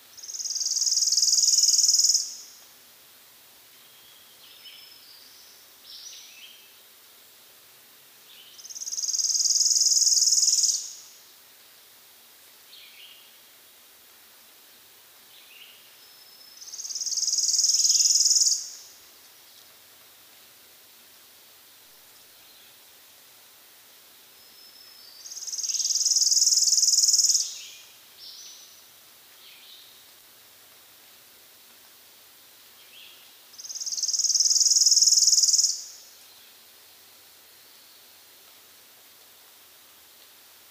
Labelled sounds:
Worm-eating Warbler (Helmitheros vermivorum)